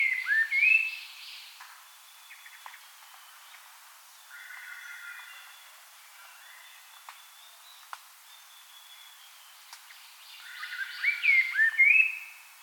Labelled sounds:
Tanzanian Illadopsis (Illadopsis distans)
- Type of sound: song
- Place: Dibililo camp, Mafwemiro forest, Mpwapwa, Dodoma Region, Tanzania
- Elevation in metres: 1972
- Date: 2019-06-04 07:05